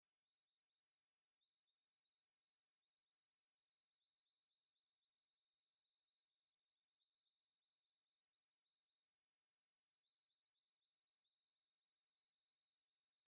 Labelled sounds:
Orange-billed Sparrow (Arremon aurantiirostris)
- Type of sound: call
- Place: Cerro Chucanti, Darien Province, Panama
- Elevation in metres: 700
- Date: 2005-06-16
- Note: Orange Billed Sparrow song in background